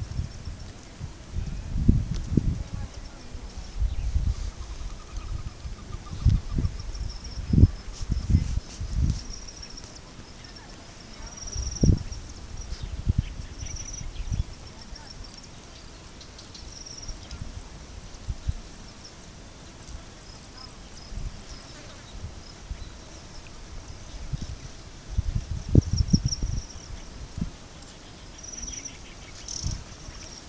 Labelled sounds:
Dark Chanting Goshawk (Melierax metabates)